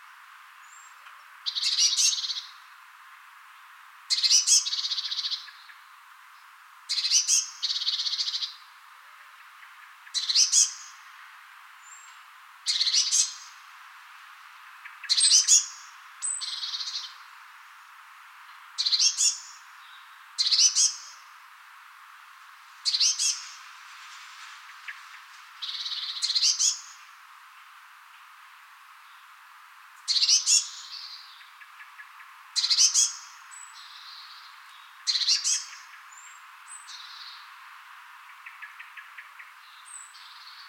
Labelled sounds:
Eurasian Blue Tit (Cyanistes caeruleus)
- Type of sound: call